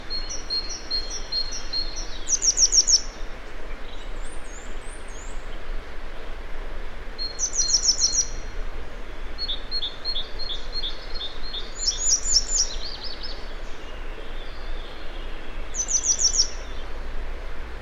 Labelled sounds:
Grey Wagtail (Motacilla cinerea)
- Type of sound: song
- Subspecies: cinerea
- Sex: male
- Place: Bernartice, Jeseník District, Olomouc Region, Czech Republic
- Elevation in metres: 300
- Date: 2014-04-20 12:30
- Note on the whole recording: Singing male in the breeding area near the stream (Vojtovický potok)